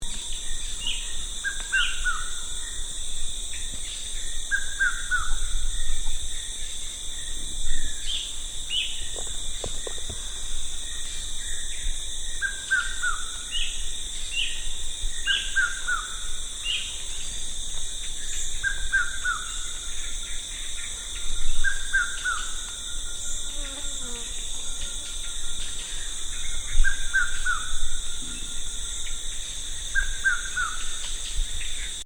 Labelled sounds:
Red-chested Cuckoo (Cuculus solitarius)
- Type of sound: song
- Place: Chimpanzee Camp, Korup National Park, Cameroon
- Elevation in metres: 160
- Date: 2015-03-14 08:26
- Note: Singing in the canopy of an emergent tree in primary rainforest above Chimpanzee Camp. Associated with mixed flock